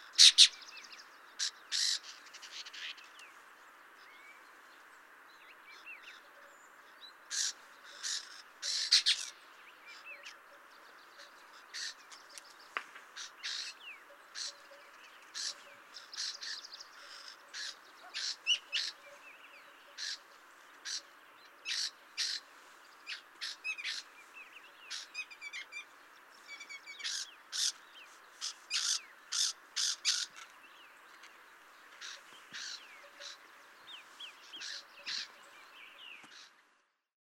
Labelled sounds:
Giant Babax (Pterorhinus waddelli)
- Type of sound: call